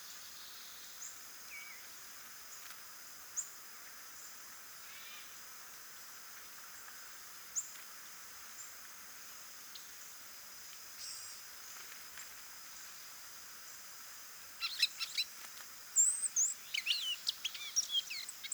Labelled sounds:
Blue-grey Gnatcatcher (Polioptila caerulea)
- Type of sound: song